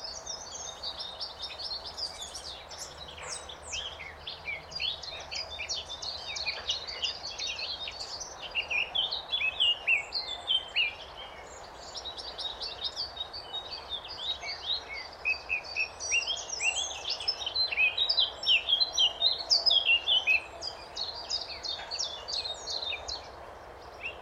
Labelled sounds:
Eurasian Blackcap (Sylvia atricapilla)
- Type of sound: song